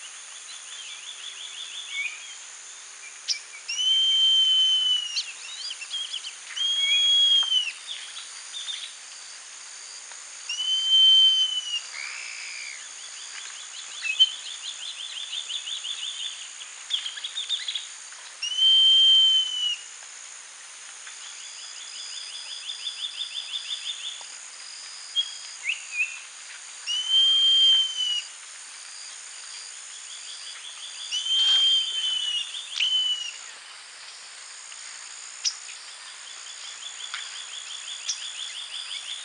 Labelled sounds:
Rusty-margined Flycatcher (Myiozetetes cayanensis)